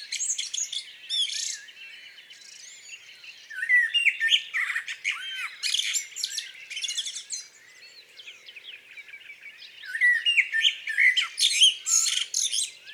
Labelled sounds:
Common Blackbird (Turdus merula)
- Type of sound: song